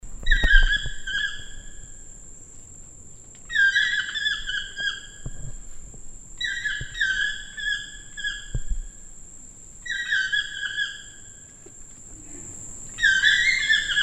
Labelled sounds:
Yellow-throated Toucan (Ramphastos ambiguus)
- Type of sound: song
- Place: Amigos de Osa, Piro, Peninsula de Osa, Puntarenas, Costa Rica
- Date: 2009-07-18